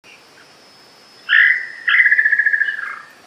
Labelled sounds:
Small-billed Tinamou (Crypturellus parvirostris)
- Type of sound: song
- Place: Santa Rita do Novo Destino, Goiás, Chácara Jayrson, Brazil
- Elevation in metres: 500
- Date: 2017-09-09 08:07